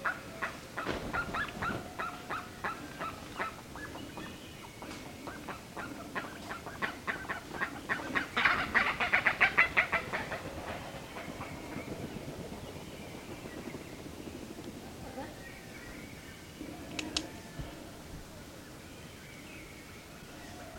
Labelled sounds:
Andean Guan (Penelope montagnii)
- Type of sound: call